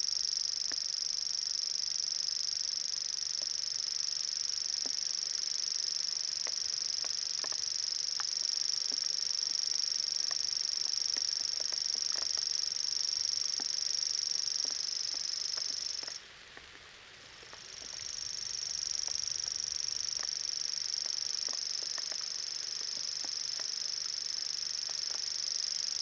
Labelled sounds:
Common Grasshopper Warbler (Locustella naevia)
- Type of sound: song